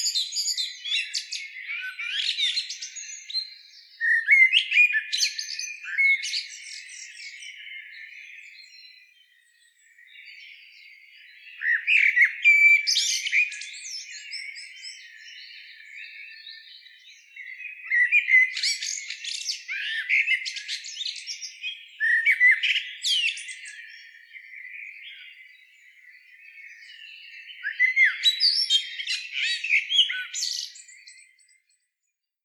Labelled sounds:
Common Blackbird (Turdus merula)
- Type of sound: song